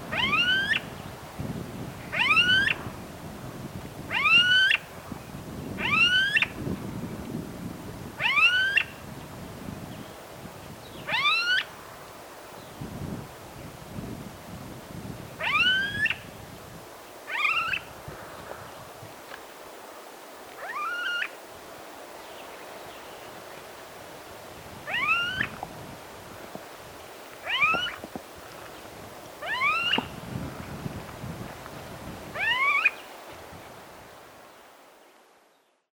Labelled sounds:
Smooth-billed Ani (Crotophaga ani)
- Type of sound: call